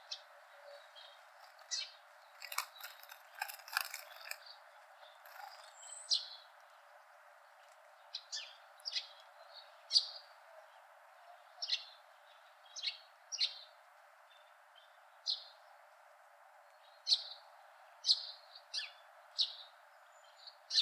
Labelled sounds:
Eurasian Tree Sparrow (Passer montanus)